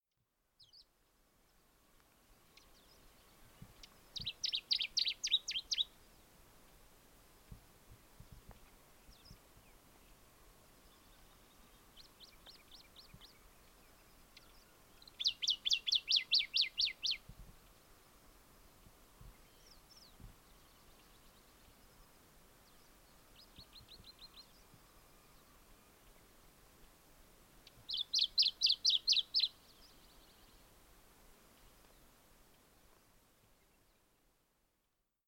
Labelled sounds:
Dusky Warbler (Phylloscopus fuscatus)
- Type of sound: song
- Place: Bat-Ulzii, Övörkhangai, Mongolia
- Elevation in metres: 2500
- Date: 2019-07-19 07:00
- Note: Song of bird hidden in shrubby thicket in marsh. Not seen. One of several singing in area and another bird collecting food nearby